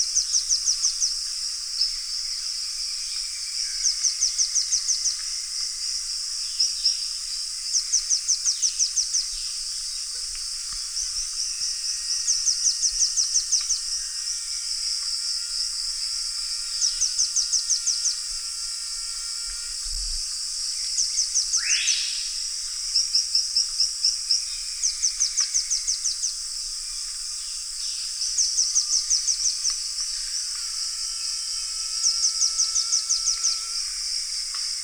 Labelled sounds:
Inambari Gnatcatcher (Polioptila attenboroughi)